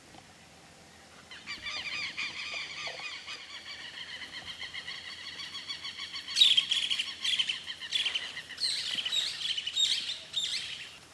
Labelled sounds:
Southern Lapwing (Vanellus chilensis)
- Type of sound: song
- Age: adult
- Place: Porto Franco, Maranhão Ecopousada Brasil, Brazil
- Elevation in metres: 280
- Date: 2022-12-04 8:31
- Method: in the hand